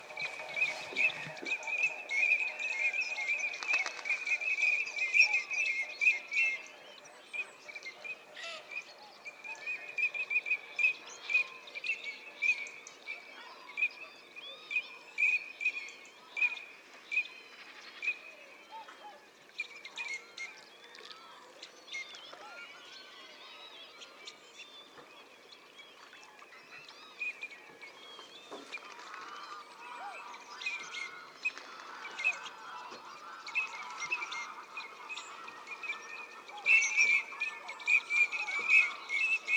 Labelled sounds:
Eurasian Teal (Anas crecca)
- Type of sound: call, song
- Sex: female, male
- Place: Arrondissement de Bar-sur-Aube (near Radonvilliers), Aube, Grand Est, France
- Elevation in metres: 140
- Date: 2022-01-01 08:00